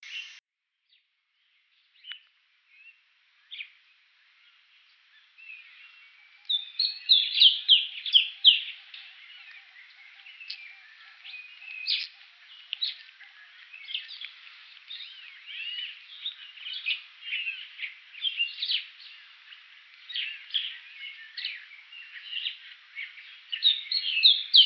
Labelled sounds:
Splendid Sunbird (Cinnyris coccinigastrus)
- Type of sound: song
- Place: Serrekunda, Kanifing Municipal Council, West Coast Region, Gambia
- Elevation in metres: 10
- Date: 2018-10-21 12:21